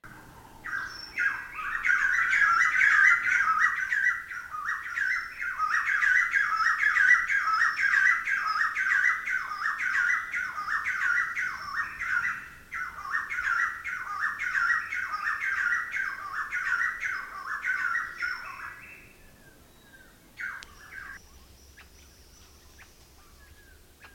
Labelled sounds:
Chestnut Wood Quail (Odontophorus hyperythrus)
- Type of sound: song
- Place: Reserva privada Yotoco, Yotoco, Valle del Cauca, Colombia
- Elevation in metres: 1600
- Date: 2003-05-26